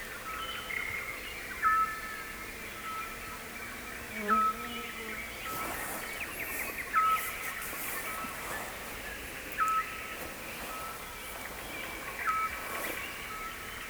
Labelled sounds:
Eurasian Scops Owl (Otus scops)
- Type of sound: song